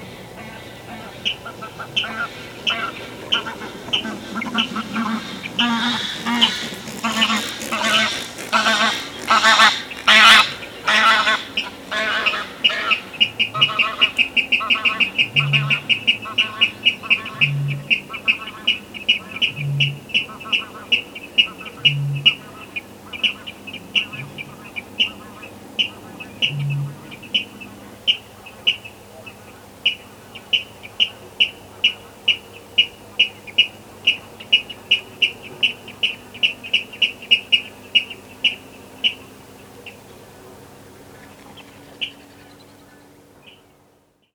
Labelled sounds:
Water Rail (Rallus aquaticus)